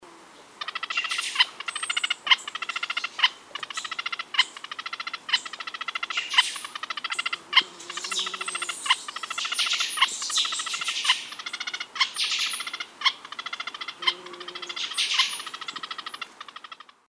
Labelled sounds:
Rufous-capped Spinetail (Synallaxis ruficapilla)
- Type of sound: song
- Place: Parque Estadual Intervales. Barra Grande, Brazil
- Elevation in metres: 800
- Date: 2002-08-12 14:47